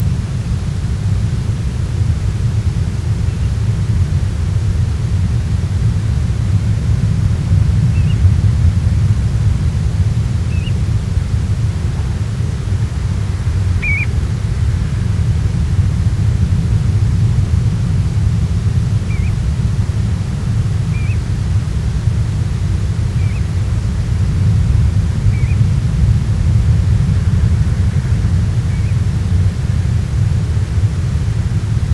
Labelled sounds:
Common Ringed Plover (Charadrius hiaticula)
- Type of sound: nocturnal flight call
- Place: Tory Island, County Donegal, County Donegal, Ireland
- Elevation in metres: 10
- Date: 2021-08-18 03:00